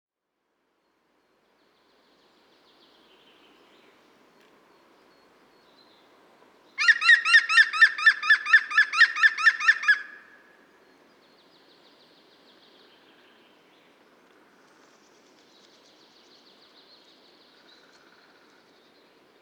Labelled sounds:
European Green Woodpecker (Picus viridis)
- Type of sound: song
- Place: Hulta hage, Tiveden Västergötland, Sweden
- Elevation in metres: 160
- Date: 2016-04-10 11:27